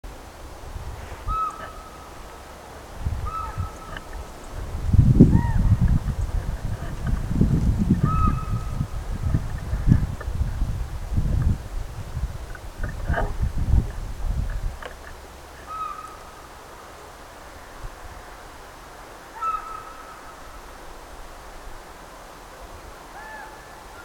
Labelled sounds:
Northern Raven (Corvus corax)
- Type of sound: begging call
- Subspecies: kamtschaticus
- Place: Khonuu, Momskiy Natsional'nyy Ulus, Respublika Sakha (Yakutiya), Russian Federation
- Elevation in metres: 200
- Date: 2021-07-22 09:30